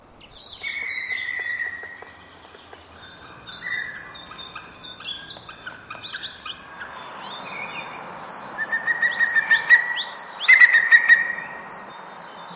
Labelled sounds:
Levaillant's Woodpecker (Picus vaillantii)
- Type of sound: call
- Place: Forest de Cedres, Morocco
- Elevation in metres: 1900
- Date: 2012-04-27 06:00
- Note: Bird has ringed two days ago